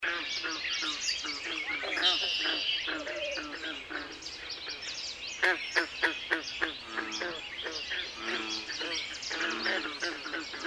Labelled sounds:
Least Bittern (Ixobrychus exilis)
- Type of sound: song
- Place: Palmyra, NJ, United States
- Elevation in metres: 0
- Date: 2010-05-23 06:00